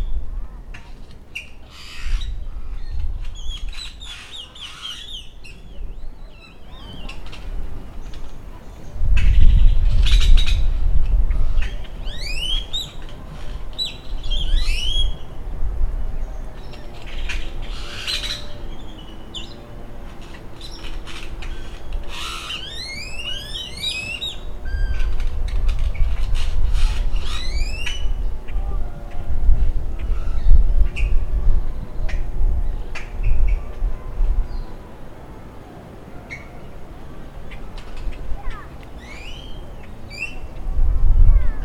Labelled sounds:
Great-tailed Grackle (Quiscalus mexicanus)